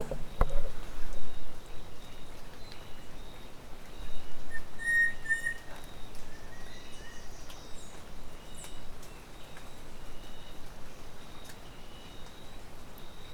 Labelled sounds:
Yellow-breasted Antpitta (Grallaria flavotincta)
- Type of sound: song
- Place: Reserva Natural Cerro El Ingles, Valle del Cauca, Colombia
- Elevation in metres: 2100
- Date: 2013-05-13 08:30